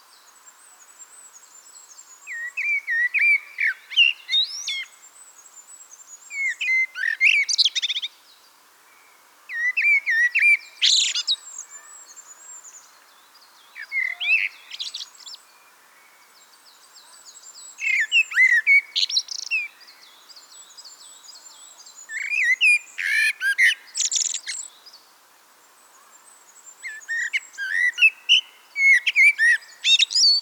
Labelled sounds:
Common Blackbird (Turdus merula)
- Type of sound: song